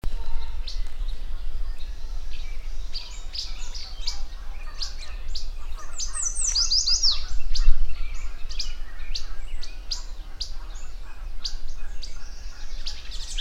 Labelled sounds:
Least Flycatcher (Empidonax minimus)
- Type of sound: call
- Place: 3 km south of Fishing Lake, SK, Canada
- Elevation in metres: 550
- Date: 2013-05-22 06:13